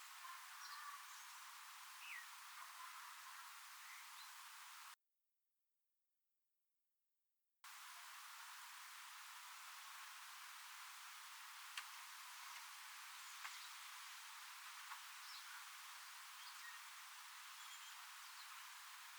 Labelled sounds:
Common Blackbird (Turdus merula)
- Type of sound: song